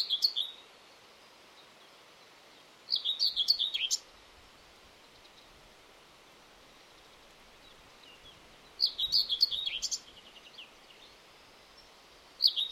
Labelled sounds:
Common Whitethroat (Curruca communis)
- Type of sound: song